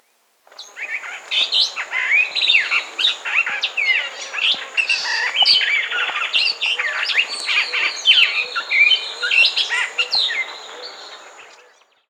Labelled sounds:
Cozumel Thrasher (Toxostoma guttatum)
- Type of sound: song
- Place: Cozumel Island, Mexico
- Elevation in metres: 15
- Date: 1994-12-08 08:00
- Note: An old recording of a partial natural song. Location details are approximate